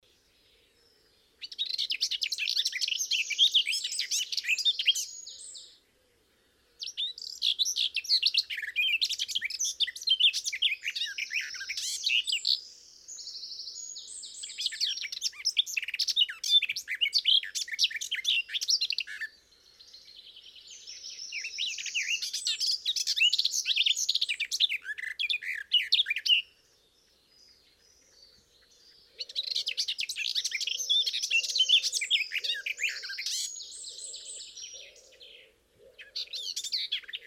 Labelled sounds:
Garden Warbler (Sylvia borin)
- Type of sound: song
- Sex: male
- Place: Ryedale District (near Weaverthorpe), North Yorkshire, England, United Kingdom
- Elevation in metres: 90
- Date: 2013-06-13 05:55
- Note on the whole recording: Garden warbler song soundscape ... parabolic ... unfiltered